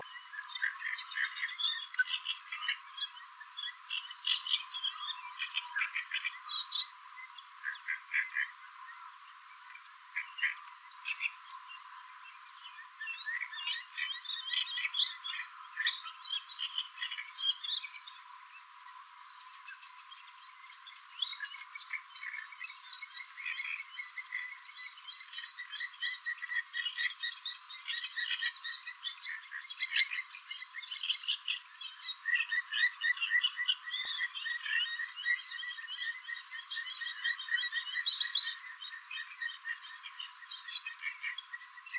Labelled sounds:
Great Reed Warbler (Acrocephalus arundinaceus)
- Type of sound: song
- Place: City of Matlosana (near Klerksdorp), Southern DC, North West, South Africa
- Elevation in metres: 1300
- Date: 2021-03-14 17:00
- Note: Calling from inside large area of weeds in otherwise dry area